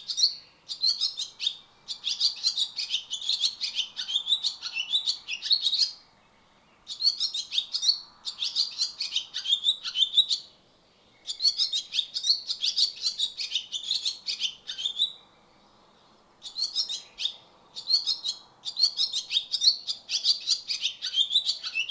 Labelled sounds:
Barn Swallow (Hirundo rustica)
- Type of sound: song